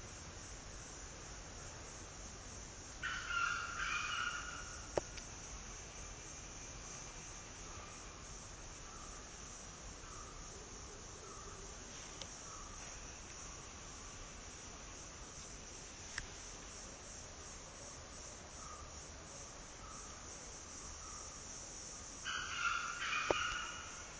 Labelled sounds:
Grey Junglefowl (Gallus sonneratii)
- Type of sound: call